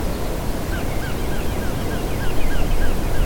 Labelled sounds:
Bar-tailed Godwit (Limosa lapponica)
- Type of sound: song
- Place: Haverdal, Halmstad Municipality, Hallands län, Sweden
- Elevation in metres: 0
- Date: 2020-05-07 07:00
- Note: Two resting birds